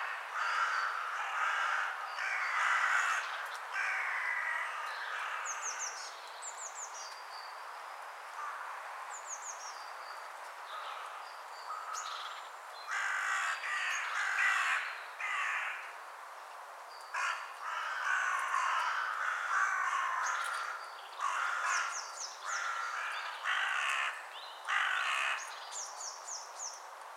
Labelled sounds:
Carrion Crow (Corvus corone)
- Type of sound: alarm call